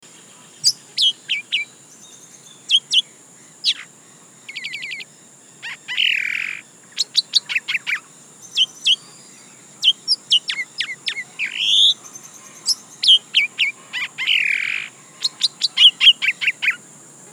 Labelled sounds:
Buff-throated Saltator (Saltator maximus)
- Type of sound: subsong
- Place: Passo do Lontra, Pantanal de Miranda, MS, Brazil
- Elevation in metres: 90
- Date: 2014-08-19 10:00